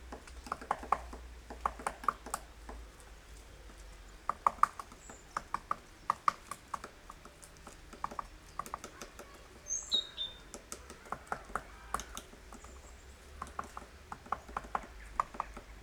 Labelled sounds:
Great Spotted Woodpecker (Dendrocopos major)
- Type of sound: call